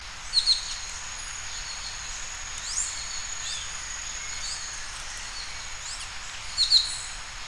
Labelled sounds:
Red-billed Pied Tanager (Lamprospiza melanoleuca)
- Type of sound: call
- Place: Carajás, Aguas Claras area, Pará, Brazil
- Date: 2005-01-21 09:00
- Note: ID certainty 100%. (Archiv. tape 357 side A track 28 seq. A)